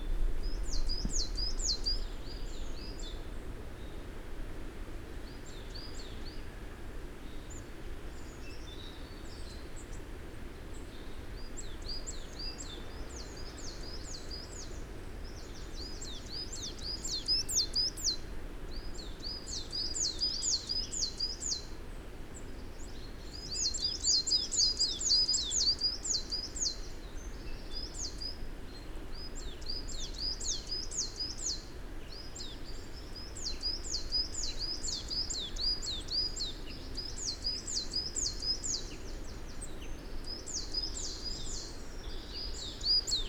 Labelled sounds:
Coal Tit (Periparus ater)
- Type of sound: song